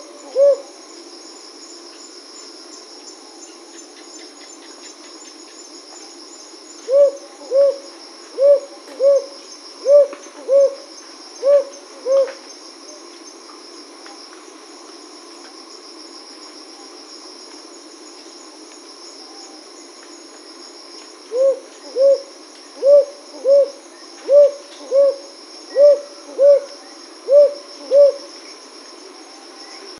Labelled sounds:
Northern Boobook (Ninox japonica)
- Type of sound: song